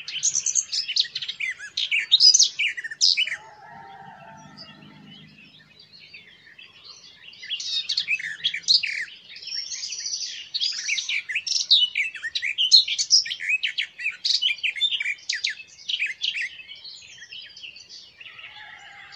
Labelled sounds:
Garden Warbler (Sylvia borin)
- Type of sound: song